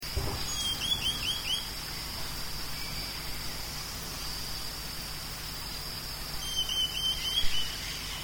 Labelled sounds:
Chestnut-crowned Becard (Pachyramphus castaneus)
- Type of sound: call
- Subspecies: castaneus
- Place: Brazil Parque do Zizo, Sao Paulo State, Brazil
- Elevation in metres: 630
- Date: 2005-11-25 9:35